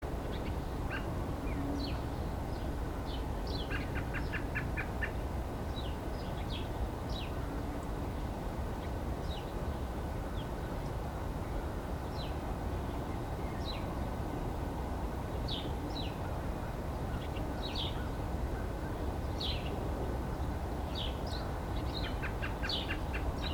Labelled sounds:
American Robin (Turdus migratorius)
- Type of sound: call
- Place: Oyster Bay (near Lattingtown), Nassau, New York, United States
- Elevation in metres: 10
- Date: 2015-03-12 09:00